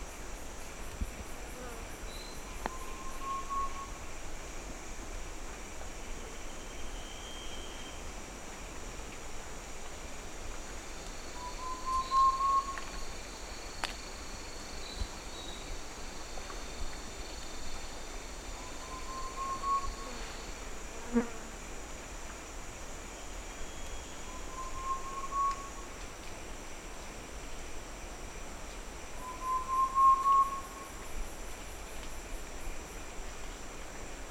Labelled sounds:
Tapajos Antpitta (Myrmothera subcanescens)
- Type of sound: song